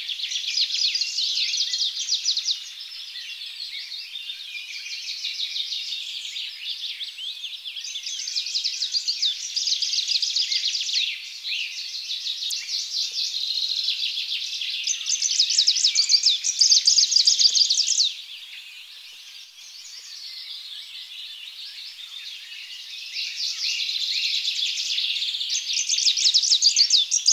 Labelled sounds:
Greenish Warbler (Phylloscopus trochiloides)
- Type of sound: song